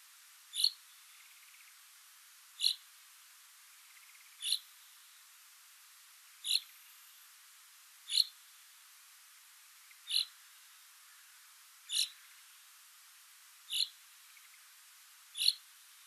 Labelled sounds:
Common Chaffinch (Fringilla coelebs)
- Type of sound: call